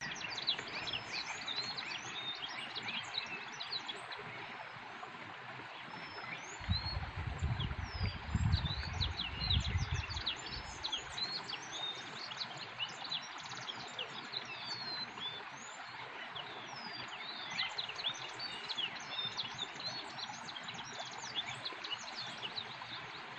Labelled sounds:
Southern Citril (Crithagra hyposticta)
- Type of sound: song
- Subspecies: hyposticta
- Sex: male
- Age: adult
- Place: Mandegee farm, oloitoktok, Kenya
- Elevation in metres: 1500
- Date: 2021-01-10 10:35
- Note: one of the 2 birds seen calling near a stream